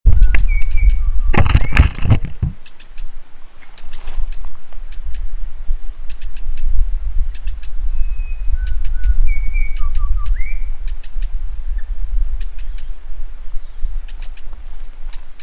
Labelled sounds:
Antioquia Wren (Thryophilus sernai)
- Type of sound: call
- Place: Km 3 via Bolombolo - Concordia, Cauca Valley, Antioquia, Colombia
- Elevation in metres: 650
- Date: 2017-02-14 07:30